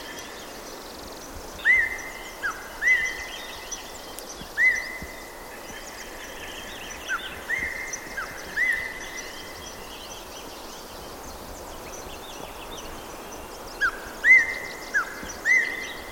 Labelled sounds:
Giant Laughingthrush (Ianthocincla maxima)
- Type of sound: call
- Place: Balang Shan Pass, Sichuan, China
- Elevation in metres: 4500
- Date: 2015-06-06 15:30